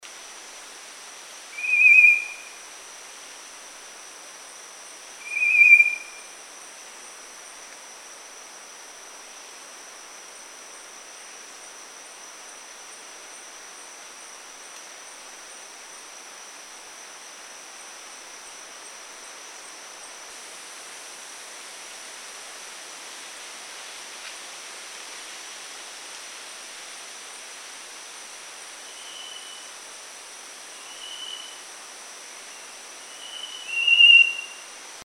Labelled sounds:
White-capped Monarch (Monarcha richardsii)
- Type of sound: song
- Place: Kolombangara, Hambere-Camp Prof route 450-600m, New Georgia Group, Western Province, Solomon Islands
- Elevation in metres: 450
- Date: 2015-09-05 10:56